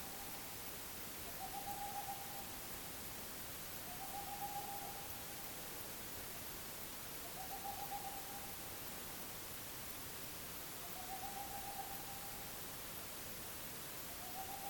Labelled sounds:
Boreal Owl (Aegolius funereus)